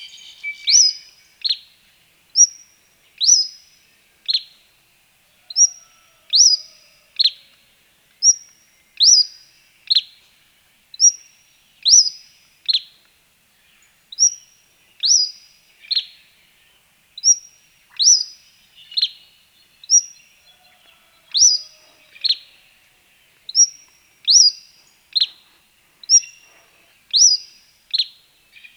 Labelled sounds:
Cordilleran Flycatcher (Empidonax occidentalis)
- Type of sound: song